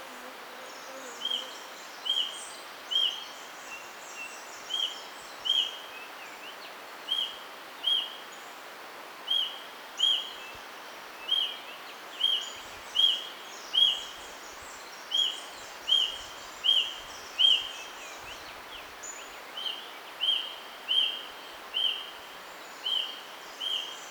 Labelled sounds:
Rusty-breasted Cuckoo (Cacomantis sepulcralis)
- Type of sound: song